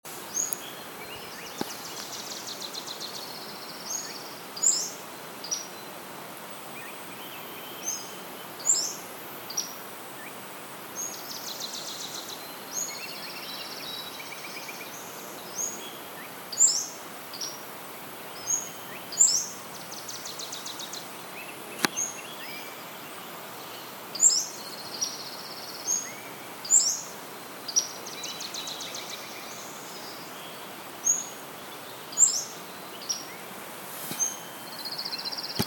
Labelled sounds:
Pacific-slope Flycatcher (Empidonax difficilis)
- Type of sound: song
- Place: Neskowin, Tillamook County, Oregon, United States
- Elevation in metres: 120
- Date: 2016-06-20 07:00
- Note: iPhone